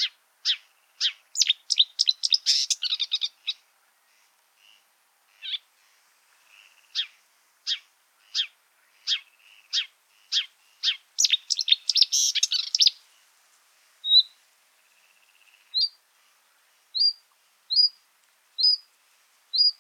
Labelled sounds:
Marsh Warbler (Acrocephalus palustris)